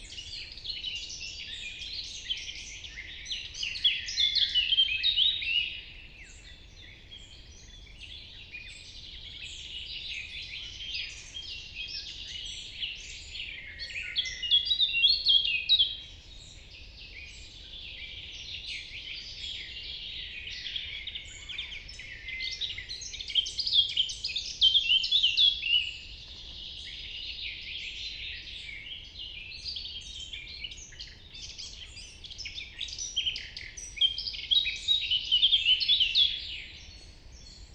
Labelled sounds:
Eurasian Blackcap (Sylvia atricapilla)
- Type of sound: song